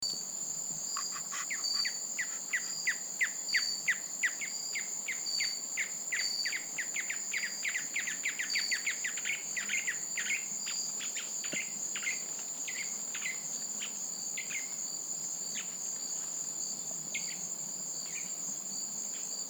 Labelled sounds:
Southern White-fringed Antwren (Formicivora grisea)
- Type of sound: song
- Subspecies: grisea
- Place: Porto Seguro, Bahia, Brazil
- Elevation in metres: 80
- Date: 2013-05-15 06:30
- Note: FNJV 30088 - Casa da Floresta